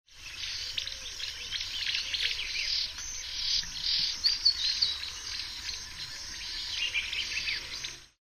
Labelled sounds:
Marsh Tchagra (Bocagia minuta)
- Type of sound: call
- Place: Atewa Farmbush, Sagyimase, Ghana
- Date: 2022-03-12 08:00
- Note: Scolding call